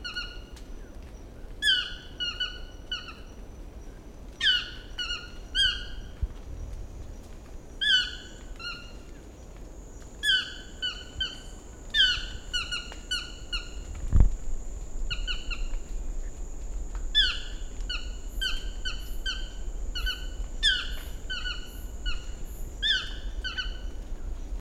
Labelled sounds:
Yellow-throated Toucan (Ramphastos ambiguus)
- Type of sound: duet